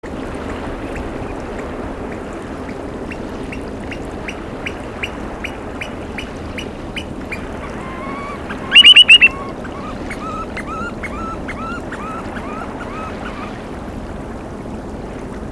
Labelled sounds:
Terek Sandpiper (Xenus cinereus)
- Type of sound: call
- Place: Mariinsko-Posadskiy rayon, Chuvashia, Russian Federation
- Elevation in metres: 50
- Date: 2017-05-23 20:00